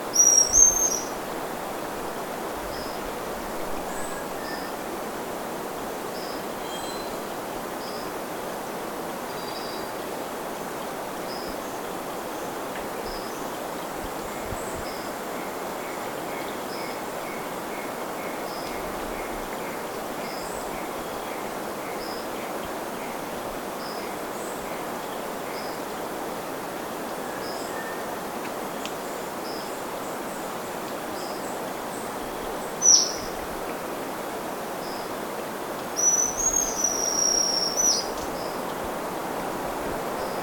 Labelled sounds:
Bronze-olive Pygmy Tyrant (Pseudotriccus pelzelni)
- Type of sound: song